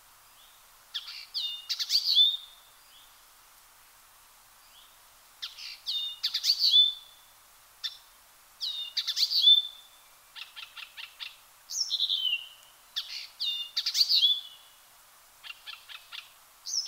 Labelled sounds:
Blyth's Reed Warbler (Acrocephalus dumetorum)